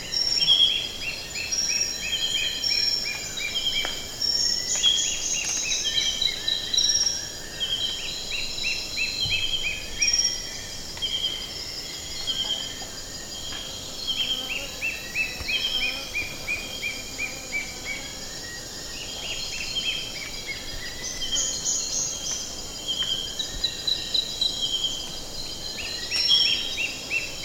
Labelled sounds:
White-flanked Antwren (Myrmotherula axillaris)